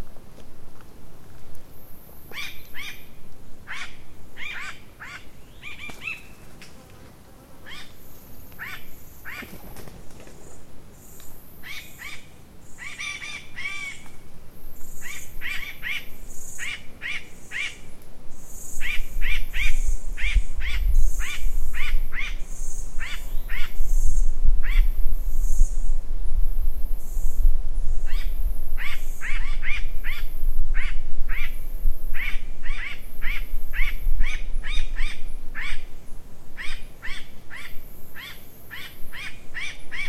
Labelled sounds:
Northern Mountain Cacique (Cacicus leucoramphus)